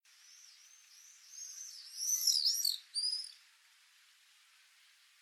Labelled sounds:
Common Swift (Apus apus)
- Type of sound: flight call
- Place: Chania, Crete, Crete, Greece
- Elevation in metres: 10
- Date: 2016-05-28 13:49